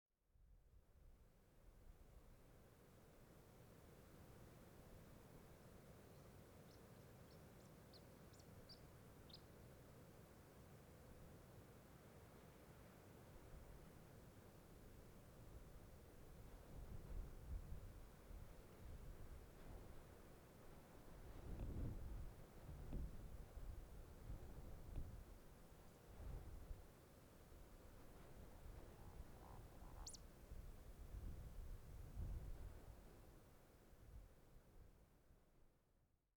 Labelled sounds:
Eurasian Woodcock (Scolopax rusticola)
- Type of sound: nocturnal flight call, song
- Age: adult
- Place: Rùm, Highland Council, Scotland, United Kingdom
- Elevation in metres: 10
- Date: 2022-03-21 03:05